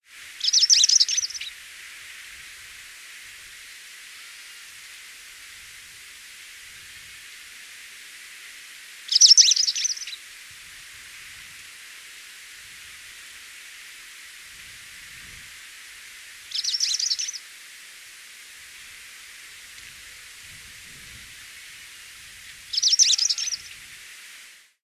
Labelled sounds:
Black-throated Flowerpiercer (Diglossa brunneiventris)
- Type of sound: song
- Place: Bosque Unchog, Huánuco, Peru
- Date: 2008-07-29 12:30
- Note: ID certainty 100%. (Archiv. tape 533 side A track 138 seq. A)